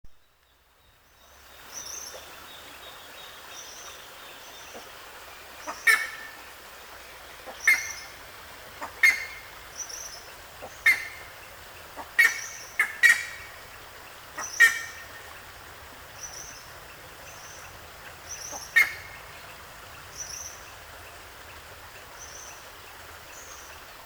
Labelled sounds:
Buff-necked Ibis (Theristicus caudatus)
- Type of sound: call
- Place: Nova Veneza, Santa Catarina, Brazil
- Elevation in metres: 120
- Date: 2012-11-14 18:30